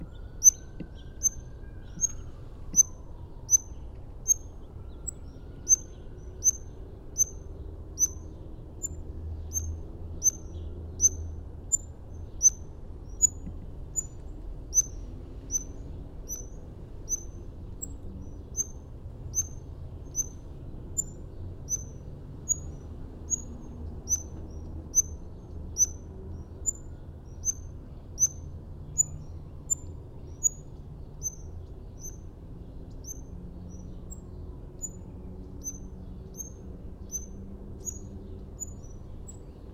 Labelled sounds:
Blue-throated Mountaingem (Lampornis clemenciae)
- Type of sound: song
- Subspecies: clemenciae
- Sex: male
- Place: Lomas de Bezares Miguel Hidalgo Mexico city, Mexico
- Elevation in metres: 2500
- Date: 2016-05-01 07:00